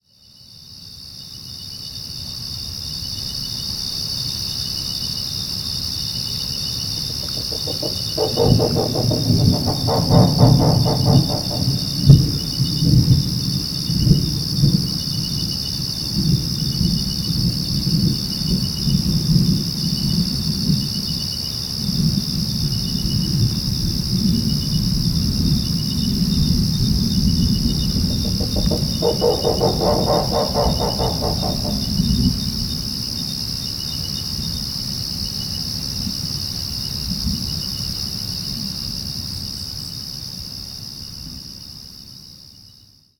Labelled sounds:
Rusty-barred Owl (Strix hylophila)
- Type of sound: duet
- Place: Ruta Nacional 101, entre A. Ñandú y A. Central, Parque Nacional Iguazú, Misiones, Argentina
- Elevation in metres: 260
- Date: 2021-06-26 21:15